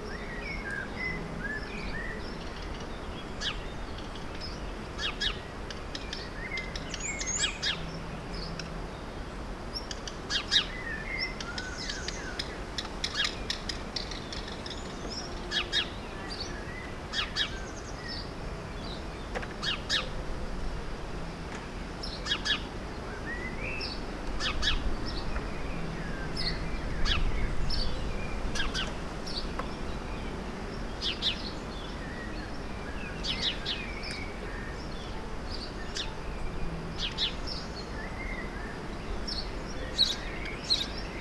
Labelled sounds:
Black Redstart (Phoenicurus ochruros)